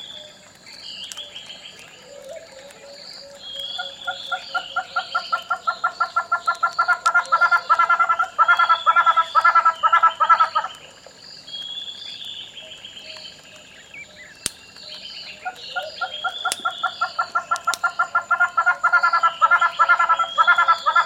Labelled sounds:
Southern Red-billed Hornbill (Tockus rufirostris)
- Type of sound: call